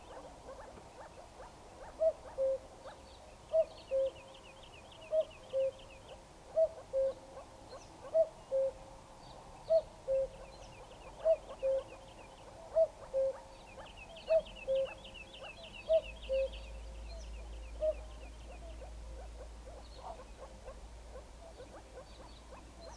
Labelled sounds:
Common Cuckoo (Cuculus canorus)
- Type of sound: song